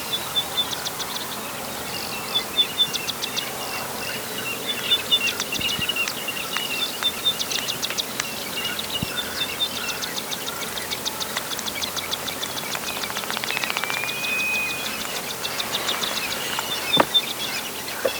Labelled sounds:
Cloud Cisticola (Cisticola textrix)
- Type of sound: song
- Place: Klerksdorp, Southern DC, North West, South Africa
- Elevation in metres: 1300
- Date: 2019-03-10 07:30